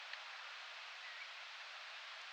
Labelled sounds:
Common Ringed Plover (Charadrius hiaticula)
- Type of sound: nocturnal flight call
- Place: Augan, Morbihan, Bretagne, France
- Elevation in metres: 90
- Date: 2020-04-21 03:30